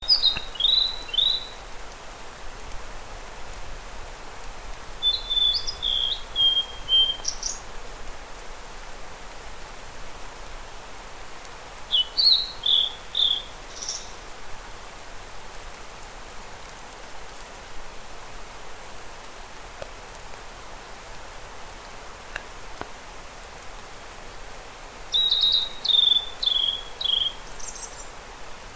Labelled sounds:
Blue-and-white Flycatcher (Cyanoptila cyanomelana)
- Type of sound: song
- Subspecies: cyanomelana
- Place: Karuizawa forest, Nagano Prefecture, Japan
- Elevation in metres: 950
- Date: 2014-06-07 08:30